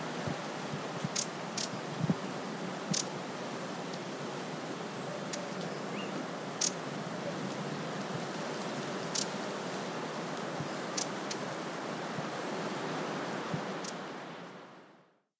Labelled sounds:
Glittering-bellied Emerald (Chlorostilbon lucidus)
- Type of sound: flight call
- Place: Santana do Riacho, Minas Gerais, Brazil
- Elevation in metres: 800
- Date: 2016-09-28 08:00